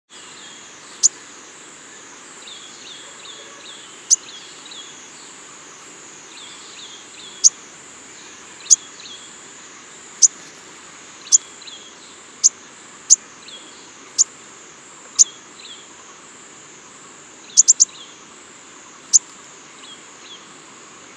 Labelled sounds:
Black-throated Sunbird (Aethopyga saturata)
- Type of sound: call
- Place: Ta Nung Valley Da Lat, Lam Dong, Vietnam
- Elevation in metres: 1200
- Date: 2013-01-05 08:24